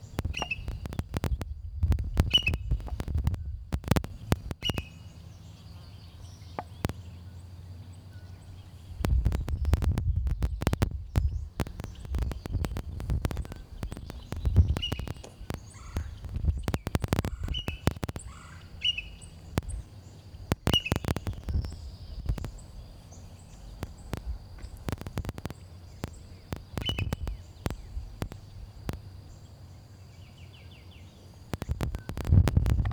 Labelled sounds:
Baltimore Oriole (Icterus galbula)
- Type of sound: call, song
- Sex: male
- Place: 1 (near Shreveport), Caddo Parish, Louisiana, United States
- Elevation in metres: 60
- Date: 2015-05-03 08:01
- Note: Fol xc277973 immediately after. More of the 2-noted call of male just before it relocated briefly to ground. Lark Sparrow song in background. Also note likely Lark Sparrow flyby with flight calls noted loudest between 18 and 20 seconds. Likely late-moving Myrtle Warbler chip at 24 secs- which was not in eBird list